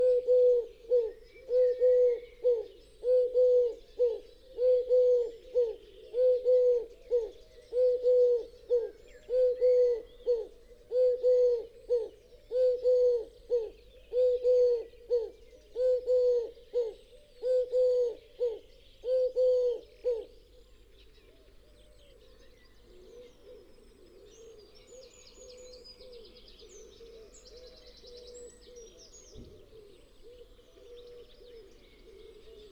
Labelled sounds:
Eurasian Collared Dove (Streptopelia decaocto)
- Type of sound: song
- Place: Ryedale District (near Helperthorpe), North Yorkshire, England, United Kingdom
- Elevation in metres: 80
- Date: 2015-05-07 05:07